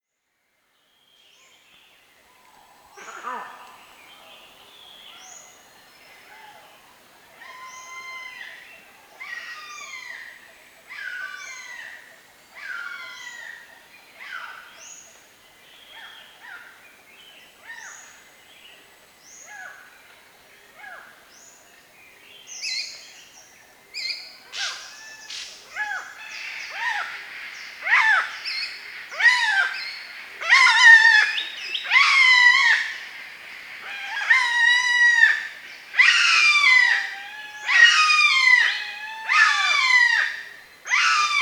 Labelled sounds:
Lesser Fish Eagle (Haliaeetus humilis)
- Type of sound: call
- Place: Tham Jia Substation, Khlong Saeng Wildlife Sanctuary, Suratthani Province, Thailand
- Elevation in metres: 140
- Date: 2016-04-04 06:50
- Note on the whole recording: A pair of birds arrive and perch overhead on a 5ha island